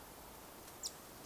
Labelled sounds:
Zitting Cisticola (Cisticola juncidis)
- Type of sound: alarm call
- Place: Gâvres, Morbihan, Bretagne, France
- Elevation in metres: 0
- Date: 2020-10-14 10:00